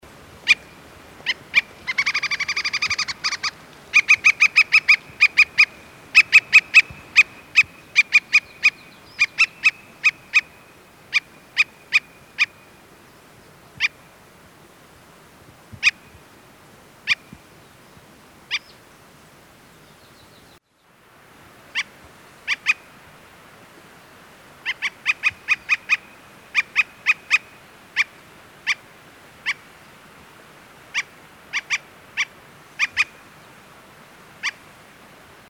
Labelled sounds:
Andean Flicker (Colaptes rupicola)
- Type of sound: call, flight call
- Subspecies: cinereicapillus
- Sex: female
- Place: Loja: páramo of Cordillera Las Lagunillas, Ecuador
- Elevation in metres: 3217
- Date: 2004-11-17 10:15